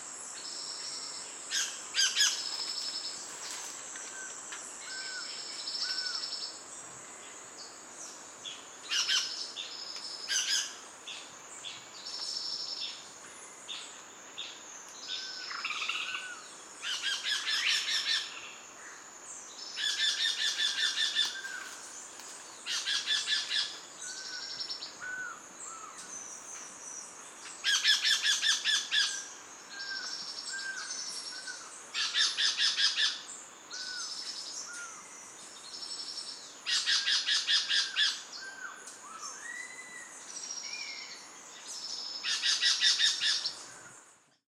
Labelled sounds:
Carmiol's Tanager (Chlorothraupis carmioli)
- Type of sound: call